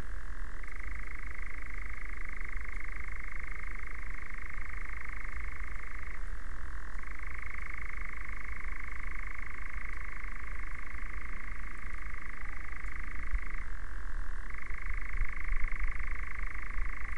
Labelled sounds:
European Nightjar (Caprimulgus europaeus)